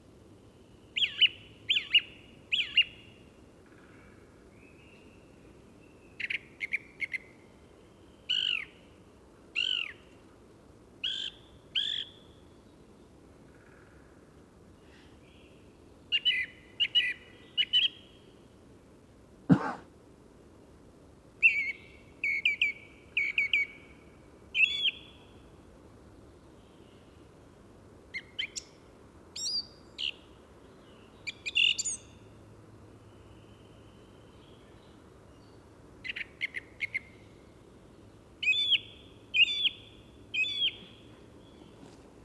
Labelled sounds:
Song Thrush (Turdus philomelos)
- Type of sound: song